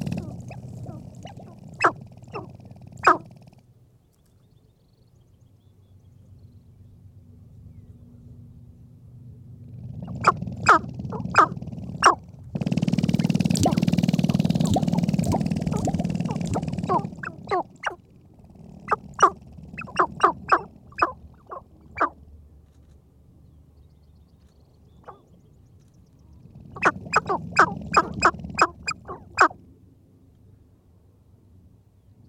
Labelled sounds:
Sharp-tailed Grouse (Tympanuchus phasianellus)
- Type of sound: song